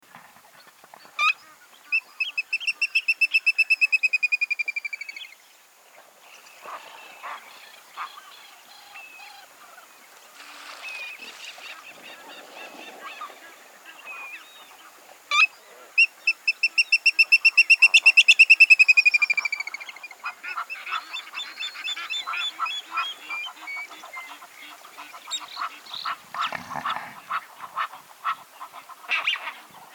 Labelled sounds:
Water Thick-knee (Burhinus vermiculatus)
- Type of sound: call
- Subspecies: vermiculatus
- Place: Lake Manyara National Park, road loop to lake, Babati, Arusha, Tanzania
- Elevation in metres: 950
- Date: 2017-10-31 08:26